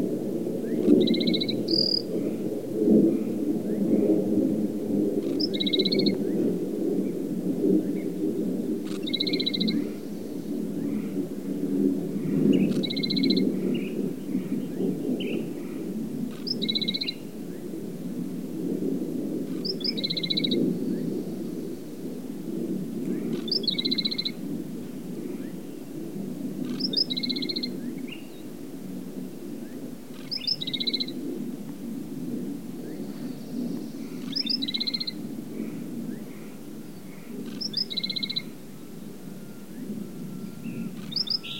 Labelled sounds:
Black-throated Sparrow (Amphispiza bilineata)
- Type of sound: song